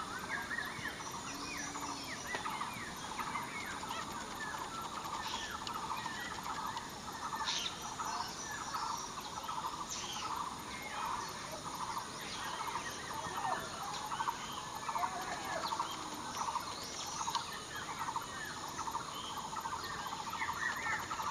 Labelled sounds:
Blue-throated Barbet (Psilopogon asiaticus)
- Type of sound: song